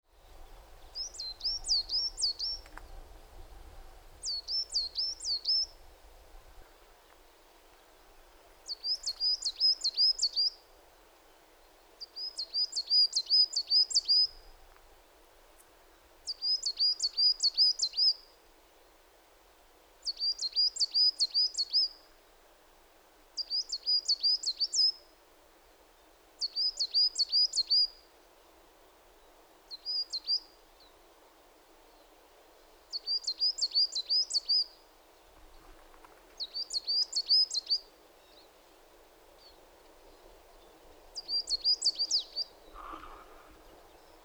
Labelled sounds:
Coal Tit (Periparus ater)
- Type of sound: song
- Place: Gmina Lipowiec Kościelny, mławski, mazowieckie, Poland
- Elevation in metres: 150
- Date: 2017-02-13 10:30